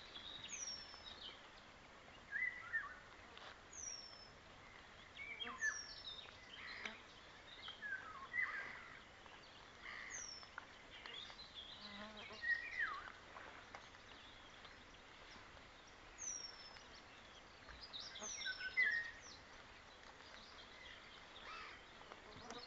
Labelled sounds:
Eurasian Penduline Tit (Remiz pendulinus)